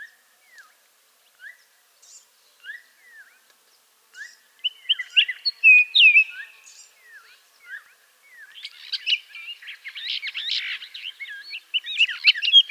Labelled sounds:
Scott's Oriole (Icterus parisorum)
- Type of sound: call, song
- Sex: male
- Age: adult
- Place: San Zacarias, S of San Ignacio, Baja California Sur, Mexico
- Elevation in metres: 100
- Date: 2021-04-24 10:22
- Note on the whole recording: song, then strong calls from a one-year-old male; interval shortened at 0:55, then two more songs; shortened at 1:10 for more songs but huge overlay of other species